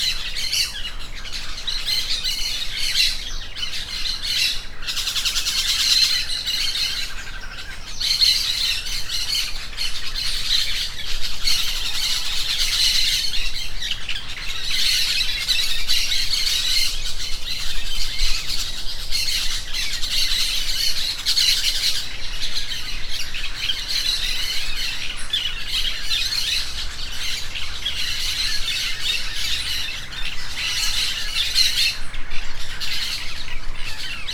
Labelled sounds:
Orange-chinned Parakeet (Brotogeris jugularis)
- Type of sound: song
- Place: El Valle de Antón, Coclé Province, Panama
- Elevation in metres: 600
- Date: 2018-09-03 07:11
- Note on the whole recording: Many parakeets singing in trees above me